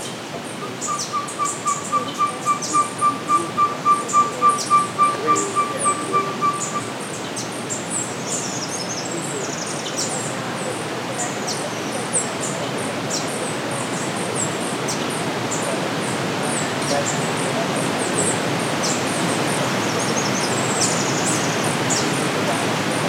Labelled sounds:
Ferruginous Pygmy Owl (Glaucidium brasilianum)
- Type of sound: song